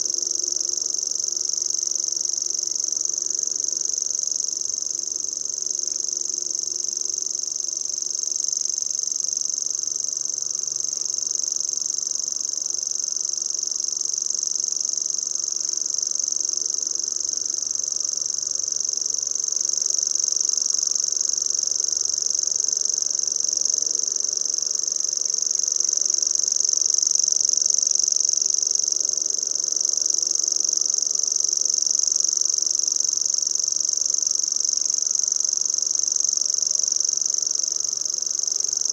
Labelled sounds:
Common Grasshopper Warbler (Locustella naevia)
- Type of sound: song